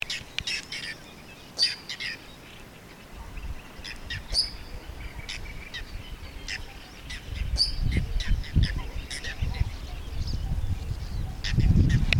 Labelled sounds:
Whiskered Tern (Chlidonias hybrida)
- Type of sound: flight call
- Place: Gmina Orońsko (near Orońsko), szydłowiecki, mazowieckie, Poland
- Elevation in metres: 170
- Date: 2015-05-27 18:00